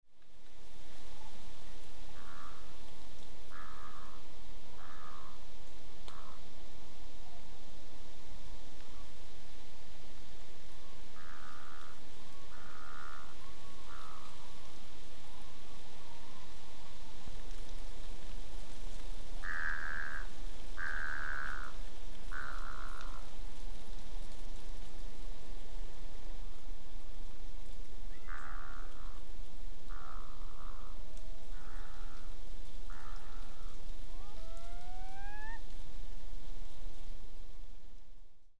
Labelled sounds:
Black-throated Loon (Gavia arctica)
- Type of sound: call
- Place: Akcja Siemianowka Bird Ringing Station (near Siemianowka), Podlaskie Voivodeship, Poland
- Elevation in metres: 150
- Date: 2020-10-18 23:00